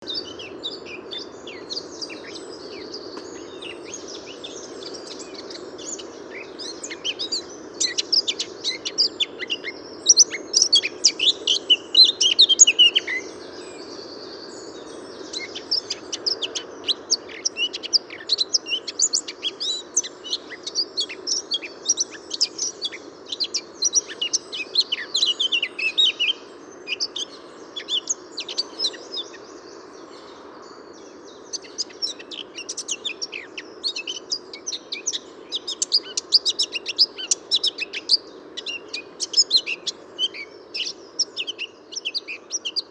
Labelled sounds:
Eurasian Blackcap (Sylvia atricapilla)
- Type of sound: song
- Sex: male
- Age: adult
- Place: Bois de Vincennes, Paris, Île-de-France, France
- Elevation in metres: 60
- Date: 2020-03-08 08:00